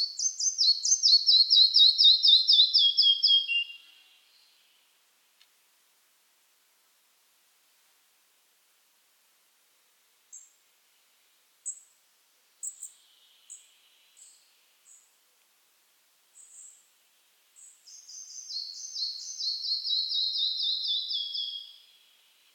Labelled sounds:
Red-breasted Flycatcher (Ficedula parva)
- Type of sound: song